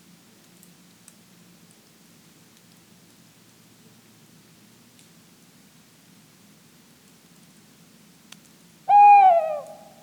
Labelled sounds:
Tawny Owl (Strix aluco)
- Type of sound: song